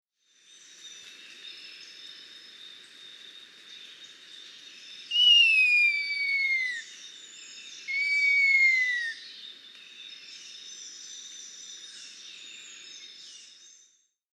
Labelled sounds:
Spotted Woodcreeper (Xiphorhynchus erythropygius)
- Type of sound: song
- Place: Las Heliconias Lodge, Alajuela, Costa Rica
- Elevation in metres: 800
- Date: 2010-03-25 06:50